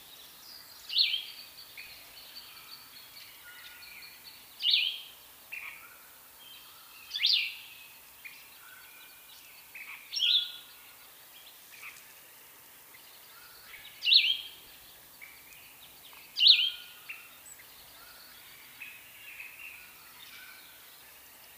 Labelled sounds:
Cassin's Vireo (Vireo cassinii)
- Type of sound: song